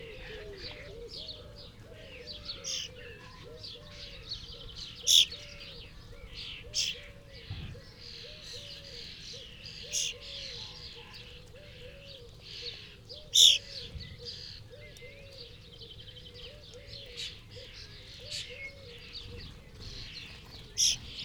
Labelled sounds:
Common Starling (Sturnus vulgaris)
- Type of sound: call, flight call
- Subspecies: vulgaris
- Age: juvenile
- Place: Ryedale District (near Helperthorpe), North Yorkshire, England, United Kingdom
- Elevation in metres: 80
- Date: 2019-06-03 05:30